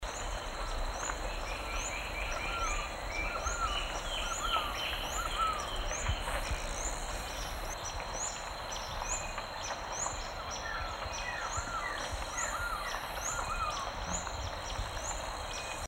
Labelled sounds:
Golden-headed Quetzal (Pharomachrus auriceps)
- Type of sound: song
- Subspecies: auriceps
- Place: Reserva La Serrana (Vereda La Serrana), Anori, Antioquia, Colombia
- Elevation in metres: 1800
- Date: 2000-06-05 16:00